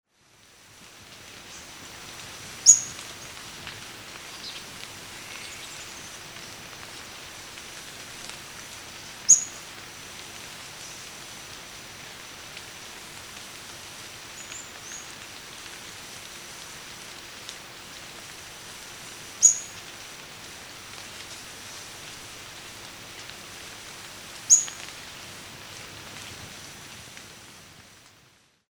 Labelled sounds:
Yellow-olive Flatbill (Tolmomyias sulphurescens)
- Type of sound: call
- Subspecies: aequatorialis
- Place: El Oro: Carcabon, Arenillas Ecological Reserve, Ecuador
- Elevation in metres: 20
- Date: 2002-08-03 08:50